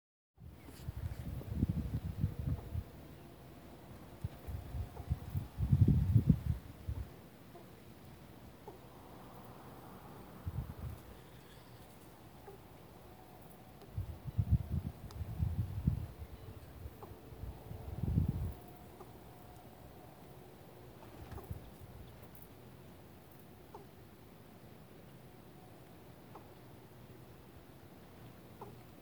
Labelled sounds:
Lesser Roadrunner (Geococcyx velox)
- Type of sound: call, foraging calls
- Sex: female, male
- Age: adult
- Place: Laguna Verde, Actopan, Veracruz, Mexico
- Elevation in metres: 240
- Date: 2021-09-22 16:30
- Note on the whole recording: A pair observed eating together on a grass area, just a side of the platform. The calls are very low, recorder was just 2-3m away from the birds